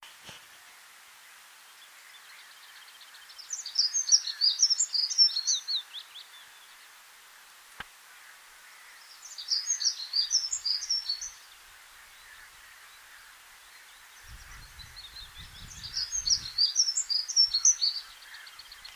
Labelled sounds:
Dunnock (Prunella modularis)
- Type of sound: song
- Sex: male
- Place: Gmina Wilków (near Machów), Opole Lubelskie County, Lublin Voivodeship, Poland
- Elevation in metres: 120
- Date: 2014-04-17 08:30